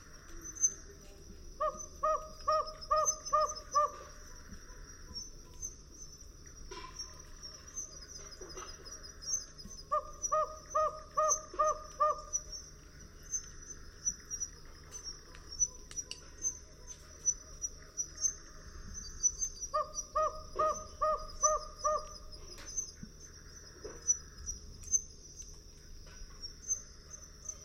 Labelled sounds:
Torotoroka Scops Owl (Otus madagascariensis)
- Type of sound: song
- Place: Berenty Private Reserve, spiny forest, Madagascar
- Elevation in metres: 120
- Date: 2017-11-24 21:00